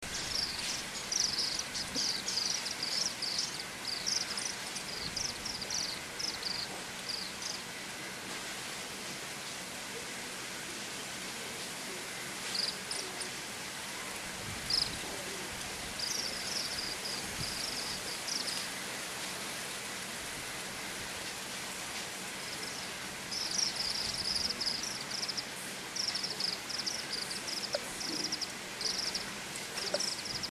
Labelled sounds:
African Palm Swift (Cypsiurus parvus)
- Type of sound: call
- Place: Gwabe Lodge, Kafue River, Zambia
- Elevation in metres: 350
- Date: 2011-12-30